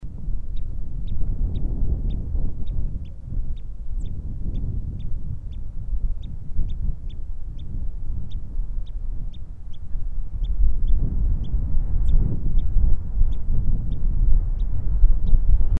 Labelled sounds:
Cordilleran Canastero (Asthenes modesta)
- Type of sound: alarm call
- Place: Laguna Runtuyoc, Jujuy, Argentina
- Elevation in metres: 3500
- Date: 2012-02-12 17:00